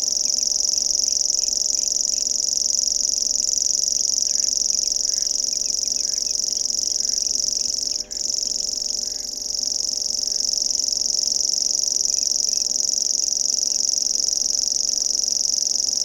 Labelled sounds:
Common Grasshopper Warbler (Locustella naevia)
- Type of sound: song